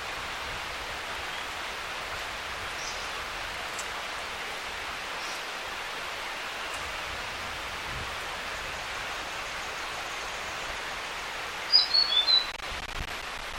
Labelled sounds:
Grey-headed Canary-flycatcher (Culicicapa ceylonensis)
- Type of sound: song